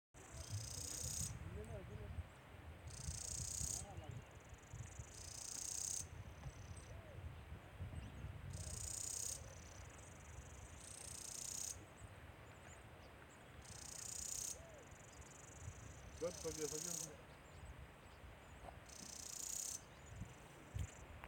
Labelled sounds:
Winding Cisticola (Cisticola marginatus)
- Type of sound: call
- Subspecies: suahelicus
- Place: Nanja dam, Monduli, Arusha Region, Tanzania
- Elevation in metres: 1400
- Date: 2020-02-11 11:44